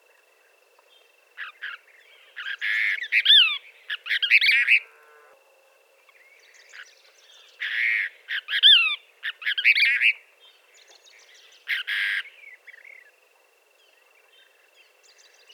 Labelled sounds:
Cassin's Kingbird (Tyrannus vociferans)
- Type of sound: dawn song